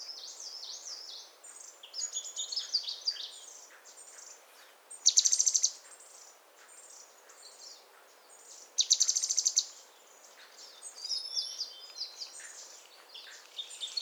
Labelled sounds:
Lady Amherst's Pheasant (Chrysolophus amherstiae)